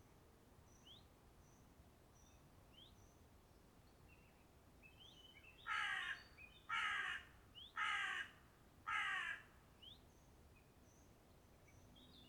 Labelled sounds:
Carrion Crow (Corvus corone)
- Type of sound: call